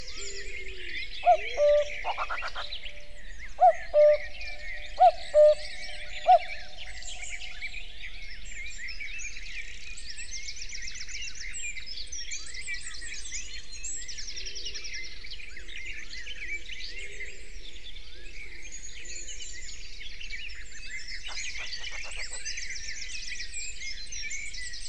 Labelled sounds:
Common Cuckoo (Cuculus canorus)
- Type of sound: call, song
- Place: Bishops Wood, near Chipnall, Shropshire/Staffordshire, England, United Kingdom
- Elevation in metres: 140
- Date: 2020-05-08 04:30